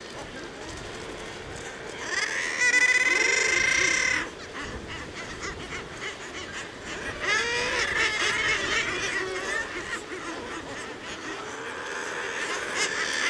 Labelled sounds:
Common Murre (Uria aalge)
- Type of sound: call
- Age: adult
- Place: Inner Farne, Northumberland, England, United Kingdom
- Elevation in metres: 10
- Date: 2004-05-17 14:00